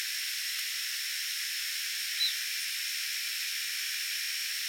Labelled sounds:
Grey-cheeked Thrush (Catharus minimus)
- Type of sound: flight call
- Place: Laudholm Beach, Wells, United States
- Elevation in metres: 0
- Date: 2019-09-24 21:00